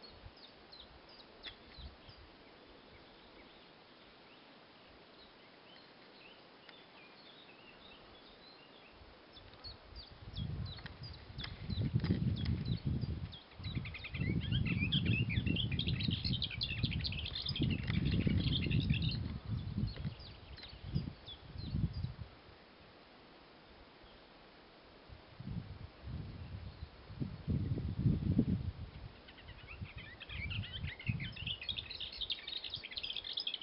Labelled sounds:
Booted Warbler (Iduna caligata)
- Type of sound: song